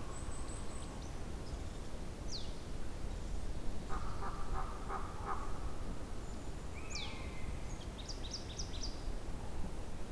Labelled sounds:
Northern Raven (Corvus corax)